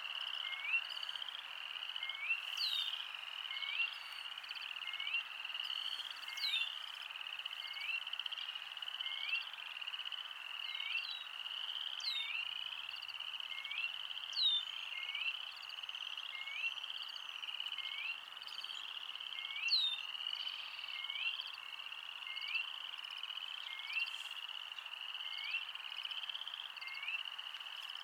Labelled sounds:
Sora (Porzana carolina)
- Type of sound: song